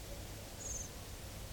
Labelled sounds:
Common Blackbird (Turdus merula)
- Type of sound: nocturnal flight call
- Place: Arrondissement de Poitiers (near Liniers), Vienne, Nouvelle-Aquitaine, France
- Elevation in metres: 130
- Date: 2021-11-11 01:30